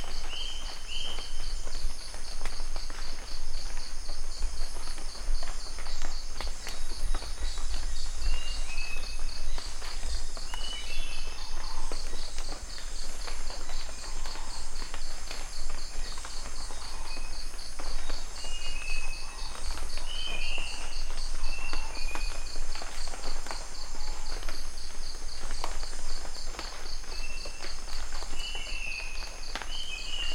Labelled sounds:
Rusty-breasted Cuckoo (Cacomantis sepulcralis)
- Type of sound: song